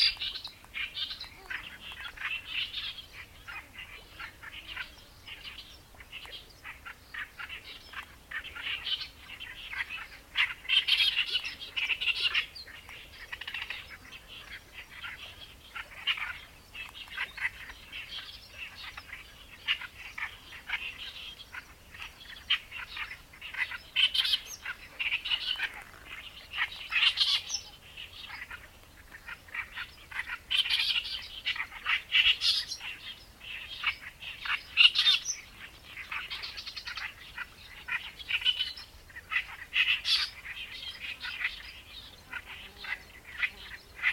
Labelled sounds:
Clamorous Reed Warbler (Acrocephalus stentoreus)
- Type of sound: song